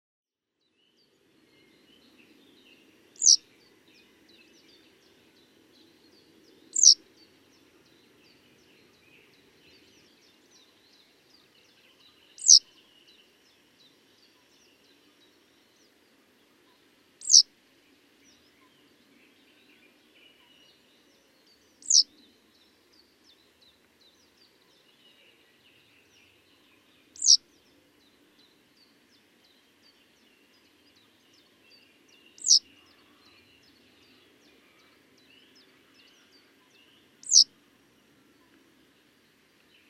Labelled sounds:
Western Yellow Wagtail (Motacilla flava)
- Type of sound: song?
- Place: Boortmeerbeek, Vlaams-Brabant, Vlaanderen, Belgium
- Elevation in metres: 10
- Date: 2017-07-16 6:15